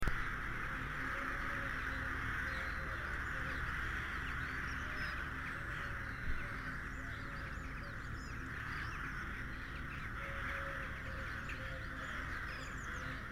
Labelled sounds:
Rook (Corvus frugilegus)
- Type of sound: call, flight call
- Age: adult
- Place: Ryedale District (near Helperthorpe), North Yorkshire, England, United Kingdom
- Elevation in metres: 80
- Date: 2020-01-04 08:02
- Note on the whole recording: Rook call ... parabolic ... not filtered ... background noise